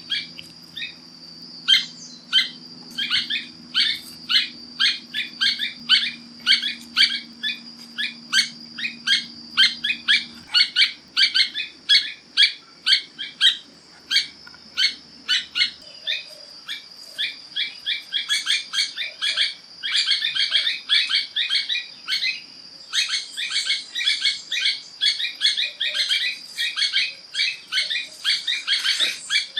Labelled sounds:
Rusty-backed Spinetail (Cranioleuca vulpina)